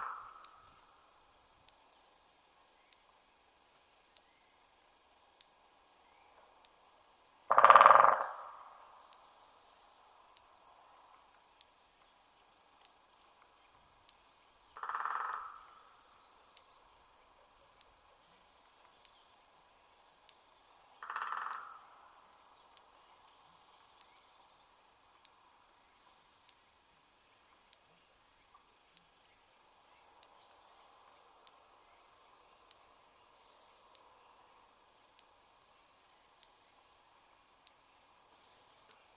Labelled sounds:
Great Spotted Woodpecker (Dendrocopos major)